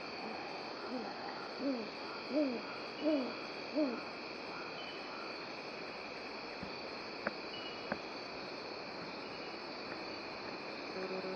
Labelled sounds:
Mottled Owl (Strix virgata)
- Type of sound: song
- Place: Brownsweg, Brokopondo, Suriname
- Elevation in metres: 480
- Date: 2019-02-26 00:00
- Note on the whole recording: First a mystery for me, but after checking al the greater owl species possible in Suriname I suppose this is a song of Mottled owl which was unfamiliar to me. Anyway comments are welcome if this still would be something else